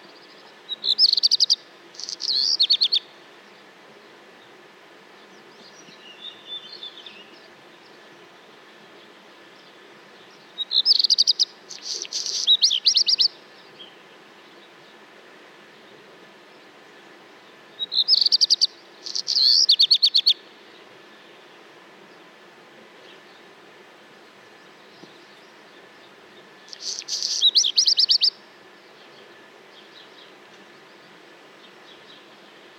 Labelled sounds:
Common Redstart (Phoenicurus phoenicurus)
- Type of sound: song